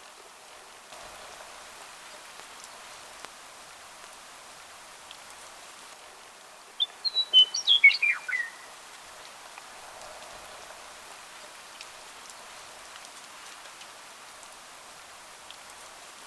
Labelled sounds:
Western Meadowlark (Sturnella neglecta)
- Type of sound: song